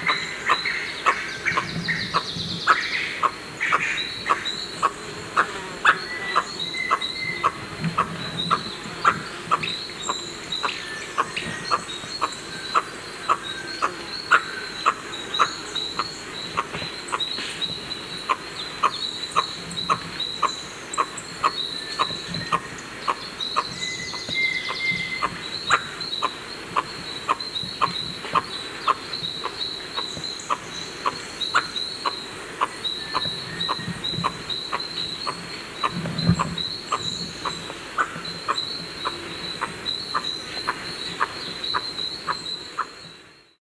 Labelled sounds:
White-throated Toucanet (Aulacorhynchus albivitta)
- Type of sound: song